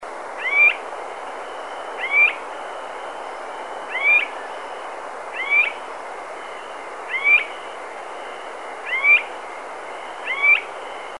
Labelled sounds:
Rufous-capped Antshrike (Thamnophilus ruficapillus)
- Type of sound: song
- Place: Entre Rios, Paraiso del Tordo, Tarija, Bolivia
- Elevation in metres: 1150
- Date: 2005-02-22 18:58